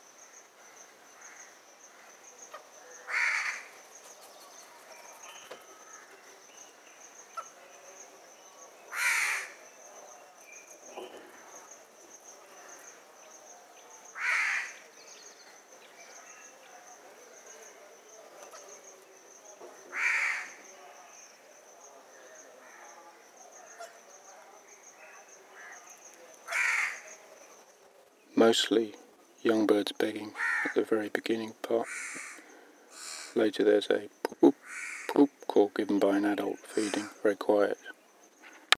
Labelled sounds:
House Crow (Corvus splendens)
- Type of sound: call